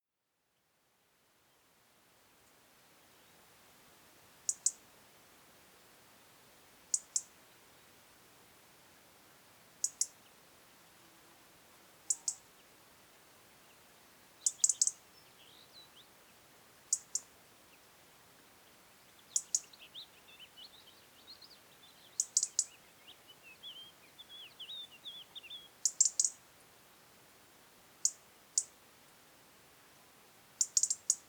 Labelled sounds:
European Robin (Erithacus rubecula)
- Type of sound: call
- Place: Castro Marim, Castro Marim, Faro, Portugal
- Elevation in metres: 70
- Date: 2020-02-17 17:13
- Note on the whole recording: Recorder left to record in the garden. Recorder: Zoom H1n. Windscreen: Zoom WSU-1 Editing: Audacity (High-pass filter 2000Hz/6dB, sound normalized to -3dB)